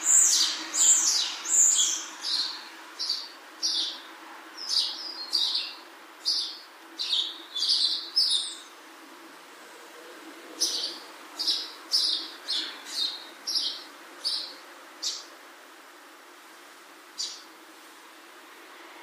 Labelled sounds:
Common Starling (Sturnus vulgaris)